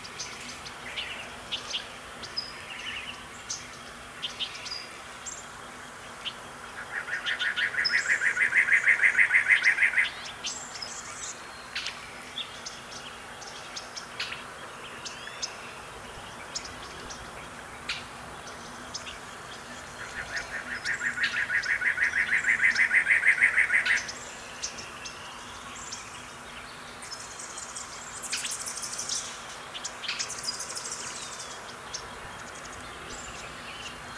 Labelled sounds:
Cactus Wren (Campylorhynchus brunneicapillus)
- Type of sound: song